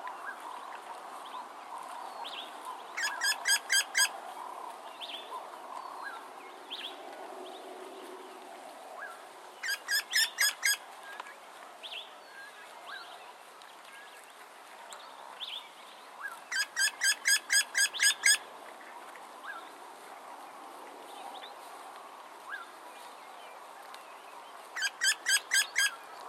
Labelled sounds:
Red-throated Wryneck (Jynx ruficollis)
- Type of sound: call